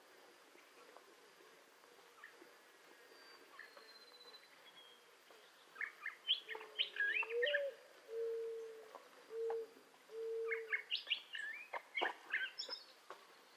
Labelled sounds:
Curve-billed Thrasher (Toxostoma curvirostre)
- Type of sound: song